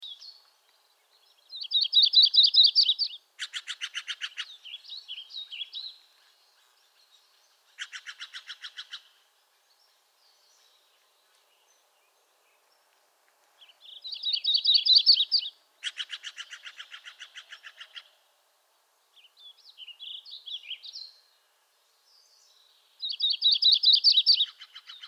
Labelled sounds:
Audubon's Warbler (Setophaga auduboni)
- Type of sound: song
- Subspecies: auduboni
- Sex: male
- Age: adult
- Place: Blue Lookout Road, White Mountains, Greenlee County, Arizona, United States
- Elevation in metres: 2800
- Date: 2020-05-28 07:00
- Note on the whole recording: singing while foraging 4-7 m up on side branches of spruce trees; individual no 2 of 3 recorded here on this date; a.k.a. S. a. memorabilis